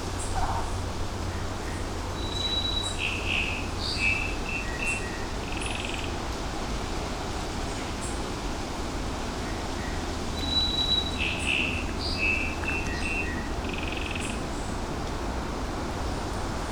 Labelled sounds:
Cuban Solitaire (Myadestes elisabeth)
- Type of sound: song